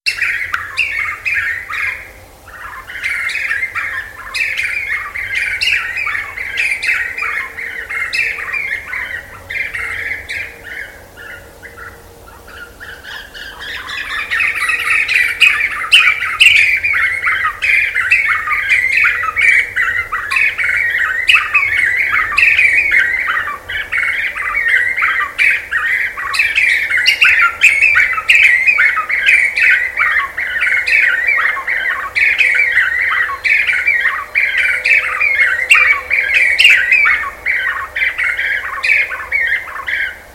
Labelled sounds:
Black-fronted Nunbird (Monasa nigrifrons)
- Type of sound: song
- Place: Rosário Oeste, Mato Grosso, Brazil
- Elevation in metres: 200
- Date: 2013-07-31 08:00